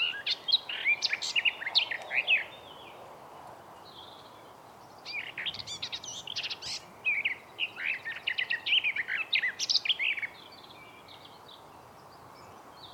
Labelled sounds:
Garden Warbler (Sylvia borin)
- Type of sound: song